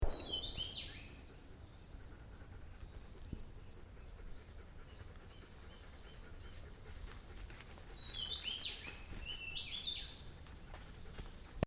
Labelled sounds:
Rufous-breasted Wren (Pheugopedius rutilus)
- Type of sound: song
- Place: Quizarrá, Pérez Zeledón, San José, Costa Rica
- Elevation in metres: 700
- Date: 2016-08-07 11:30